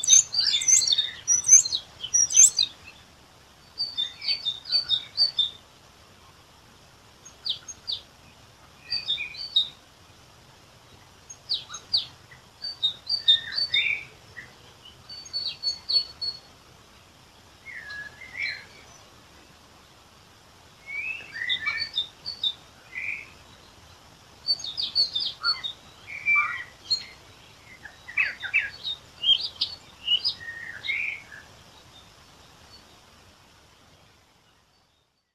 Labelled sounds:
Common Starling (Sturnus vulgaris)
- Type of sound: song